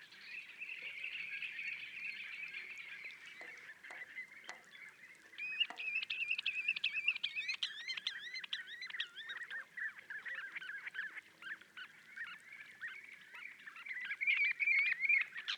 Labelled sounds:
Common Ringed Plover (Charadrius hiaticula)